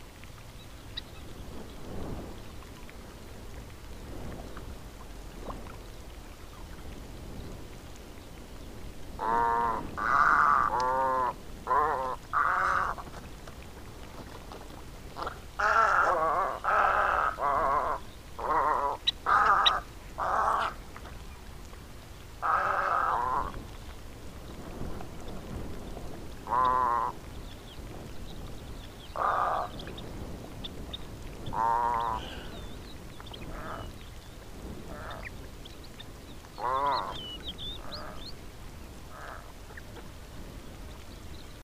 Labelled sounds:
Little Egret (Egretta garzetta)
- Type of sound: call